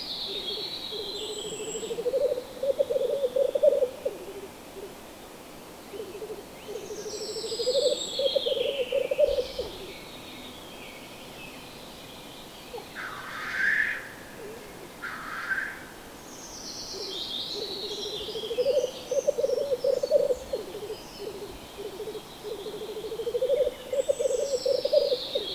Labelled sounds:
Black Grouse (Lyrurus tetrix)
- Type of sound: song